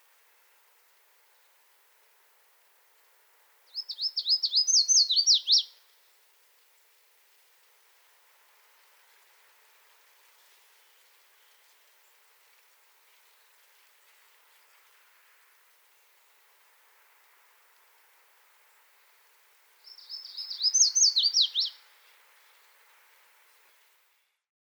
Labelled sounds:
Red-faced Warbler (Cardellina rubrifrons)
- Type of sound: song